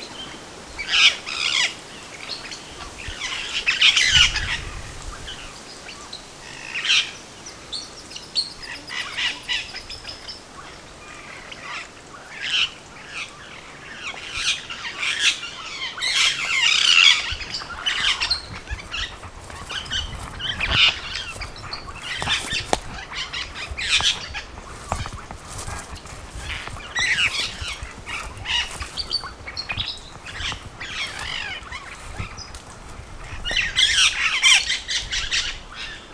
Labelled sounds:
White-fronted Amazon (Amazona albifrons)
- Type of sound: call